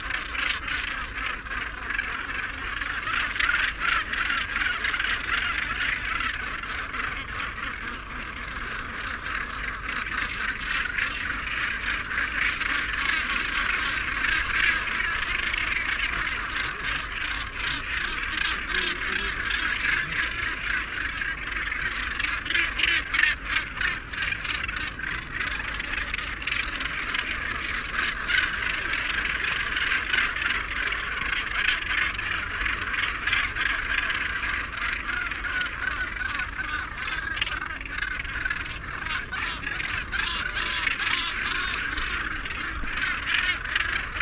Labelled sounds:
Northern Gannet (Morus bassanus)